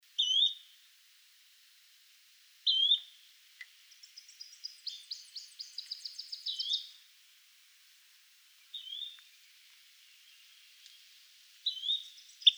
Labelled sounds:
Yellow-bellied Flycatcher (Empidonax flaviventris)
- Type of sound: call
- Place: Luyben Mainline Access Road, Liard Highway, British Columbia, Canada
- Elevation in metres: 500
- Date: 2014-06-15 14:23
- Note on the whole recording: 1st recording of this individual, in a wet, boggy situation with short vegetation